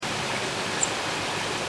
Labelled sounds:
Song Thrush (Turdus philomelos)
- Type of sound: flight call, nocturnal flight call
- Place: Prilly, Ouest lausannois, Vaud, Switzerland
- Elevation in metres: 460
- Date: 2019-09-30 01:22
- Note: Robin or Song Thrush